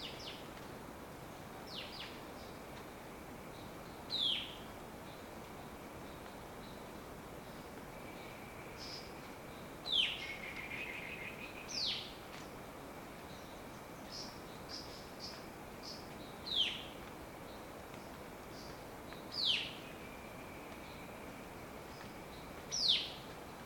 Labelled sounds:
White-capped Tanager (Sericossypha albocristata)